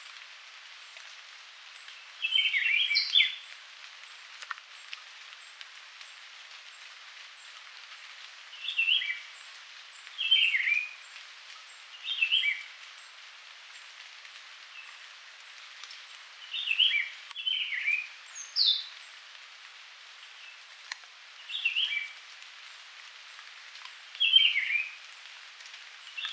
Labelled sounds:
Rufous-browed Peppershrike (Cyclarhis gujanensis)
- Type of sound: song
- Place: Bosque El Algarrobo, Vereda San Pedro, Tamara, Casanare, Colombia
- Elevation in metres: 560
- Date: 2015-03-21 10:00